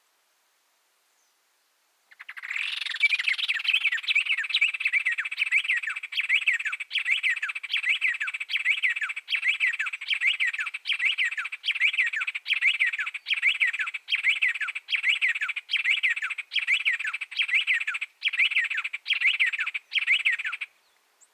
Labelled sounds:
White-rumped Tanager (Cypsnagra hirundinacea)
- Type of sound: duet, song
- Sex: female, male
- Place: road to Piñetas, Mamore, Beni Department, Bolivia
- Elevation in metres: 160
- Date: 2022-01-26 08:18